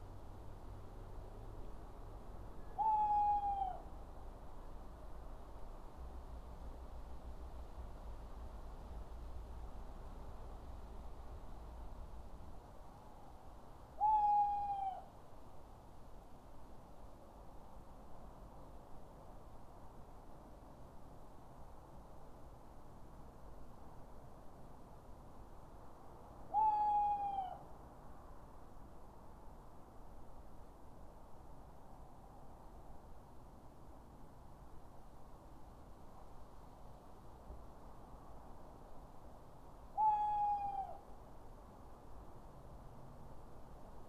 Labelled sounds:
Tawny Owl (Strix aluco)
- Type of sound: song
- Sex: male
- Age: adult
- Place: Great Britain (near Huddersfield), West Yorkshire, England, United Kingdom
- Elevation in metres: 150
- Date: 2022-05-28 01:21